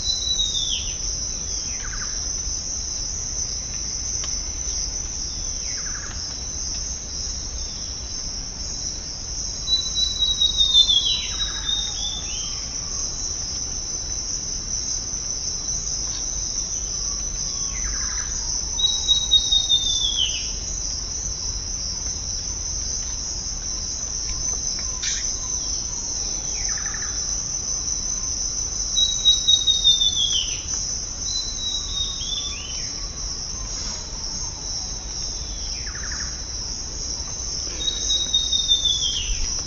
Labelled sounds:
Southern Chestnut-tailed Antbird (Sciaphylax hemimelaena)